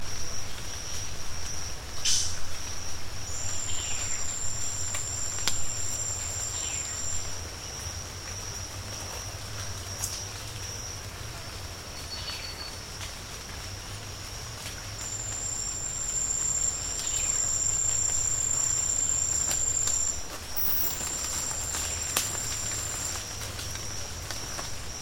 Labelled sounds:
Squirrel Cuckoo (Piaya cayana)
- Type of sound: call
- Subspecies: hellmayri
- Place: Bacia 69, Santarem, PA, Brazil
- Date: 2011-01-08